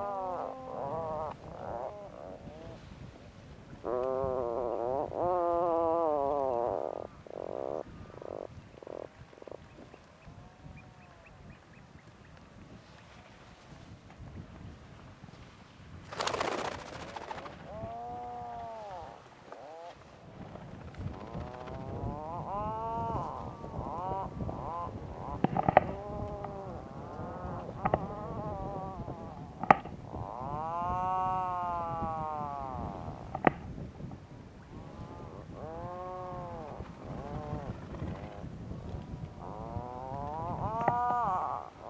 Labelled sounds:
Atlantic Puffin (Fratercula arctica)